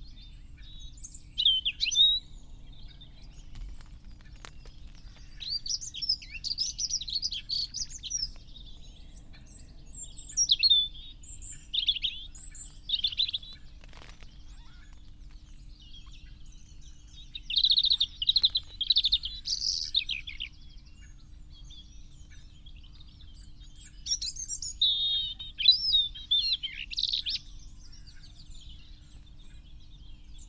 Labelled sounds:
European Robin (Erithacus rubecula)
- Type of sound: song